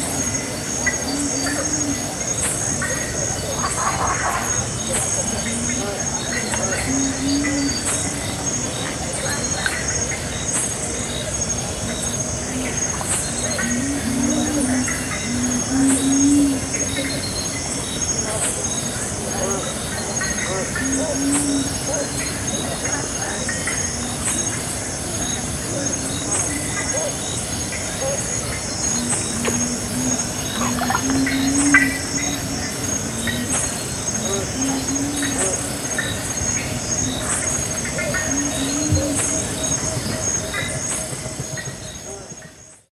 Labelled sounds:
Nocturnal Curassow (Nothocrax urumutum)
- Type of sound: song